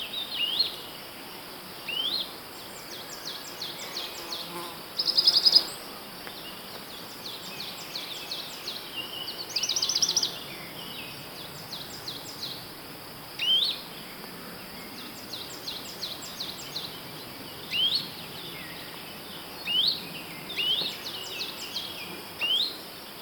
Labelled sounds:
Western Bonelli's Warbler (Phylloscopus bonelli)